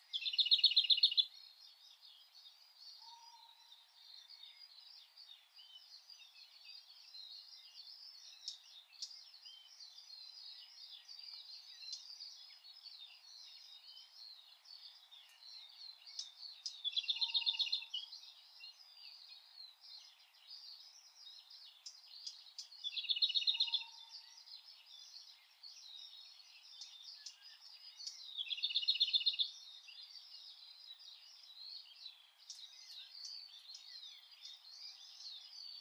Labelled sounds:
Lesser Whitethroat (Curruca curruca)
- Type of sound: call, song
- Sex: male
- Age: adult
- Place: Landkreis Dahme-Spreewald (near Heidesee), Brandenburg, Germany
- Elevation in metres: 40
- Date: 2023-06-26 04:20